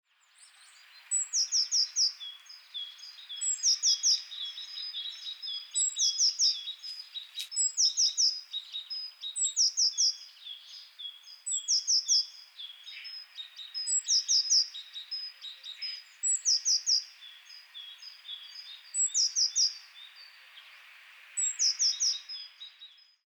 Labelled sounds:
Eurasian Blue Tit (Cyanistes caeruleus)
- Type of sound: call
- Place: Mława (near Mlawa), Mława County, Masovian Voivodeship, Poland
- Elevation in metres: 140
- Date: 2014-03-21 14:30
- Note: Habitat: garden in the suburbs